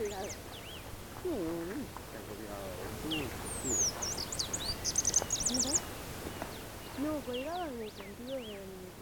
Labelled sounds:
Shiny Cowbird (Molothrus bonariensis)
- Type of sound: flight call, song
- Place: Mina Clavero, Córdoba, Argentina
- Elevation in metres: 900
- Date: 2021-10-10 09:00